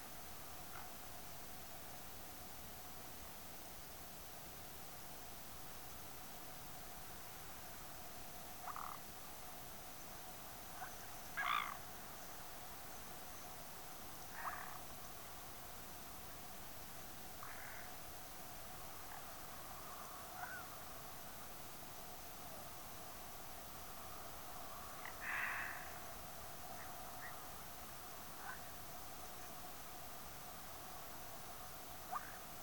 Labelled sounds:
Mute Swan (Cygnus olor)
- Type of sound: call